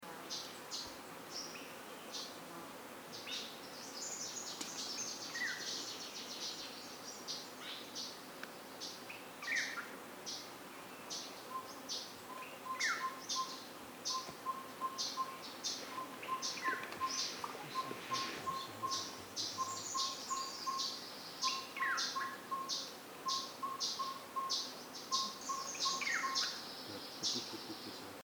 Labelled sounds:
Slender-billed Greenbul (Stelgidillas gracilirostris)
- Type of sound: song
- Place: Gwassi Hills, Kenya
- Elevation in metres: 2000
- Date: 2017-03-27 10:00